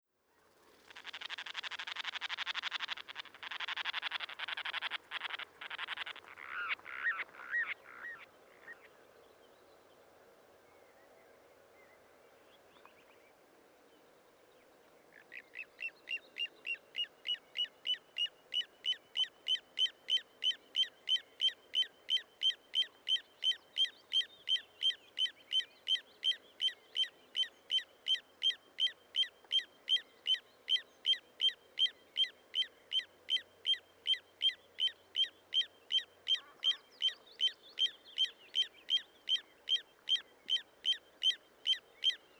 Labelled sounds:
Little Ringed Plover (Charadrius dubius)
- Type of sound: song
- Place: Enebågsudden, Brevik, Västergötland, Sweden
- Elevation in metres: 90
- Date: 2018-05-16 20:48
- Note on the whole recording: Song on ground